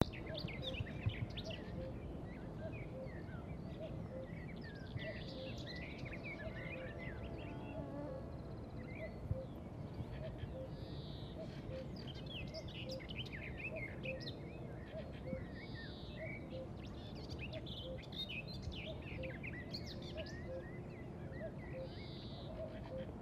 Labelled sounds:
Garden Warbler (Sylvia borin)
- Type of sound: song
- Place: Ustya, Mykolaivs'kyi district, L'vivs'ka oblast, Ukraine
- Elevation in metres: 260
- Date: 2023-06-08 19:30